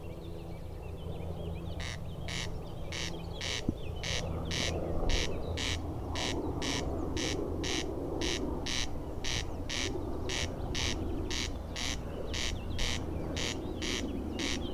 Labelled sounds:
Corn Crake (Crex crex)
- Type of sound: song
- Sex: male
- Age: adult
- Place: Arrondissement de Saint-Claude (near Bellefontaine), Jura, Bourgogne-Franche-Comté, France
- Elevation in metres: 1100
- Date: 2023-06-11 09:43